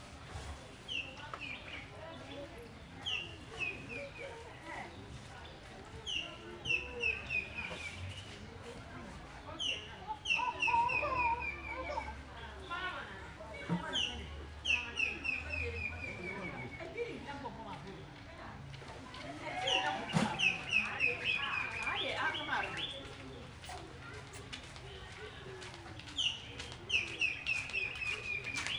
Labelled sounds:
Blue-breasted Kingfisher (Halcyon malimbica)
- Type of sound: song
- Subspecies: malimbica
- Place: Samaia, Bombali, North West Province, Sierra Leone
- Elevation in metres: 70
- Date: 2024-02-09 08:30